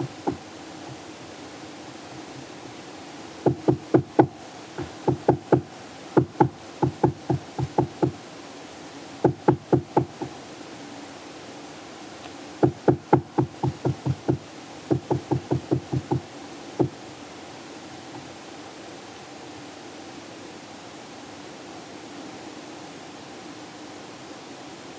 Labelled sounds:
Black Woodpecker (Dryocopus martius)
- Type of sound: drumming